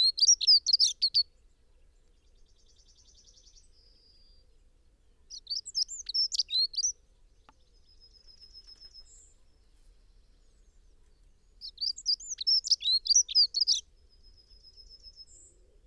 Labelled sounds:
Dunnock (Prunella modularis)
- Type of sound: song